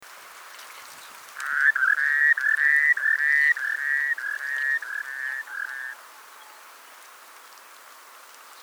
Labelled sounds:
Rock Sandpiper (Calidris ptilocnemis)
- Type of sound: flight call, display
- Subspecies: ptilocnemis
- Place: St. Paul Island, Pribilof's, Alaska, United States
- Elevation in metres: 60
- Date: 2015-05-26 13:29